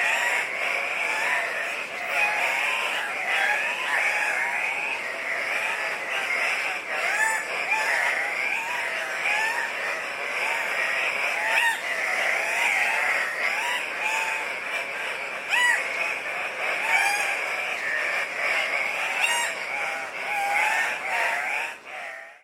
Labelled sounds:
Andean Cock-of-the-rock (Rupicola peruvianus)
- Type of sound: song